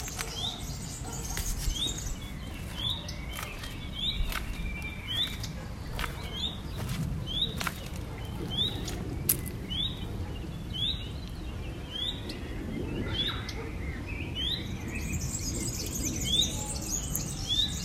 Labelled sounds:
Common Redstart (Phoenicurus phoenicurus)
- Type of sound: call